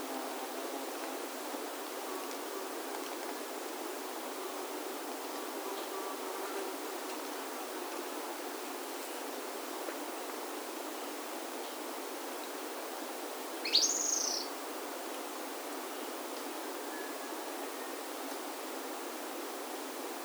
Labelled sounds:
Yellow-bellied Chat-Tyrant (Silvicultrix diadema)
- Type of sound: call